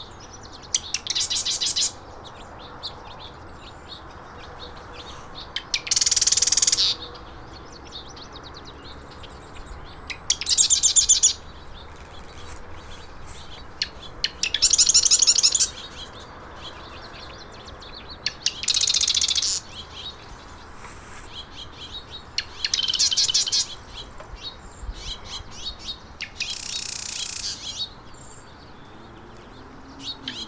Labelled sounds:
Marsh Wren (Cistothorus palustris)
- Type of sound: song